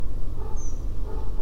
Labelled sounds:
Spotted Flycatcher (Muscicapa striata)
- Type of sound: nocturnal flight call
- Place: Rosslare Harbour, Wexford, County Wexford, Ireland
- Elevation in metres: 20
- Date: 2022-08-14 00:00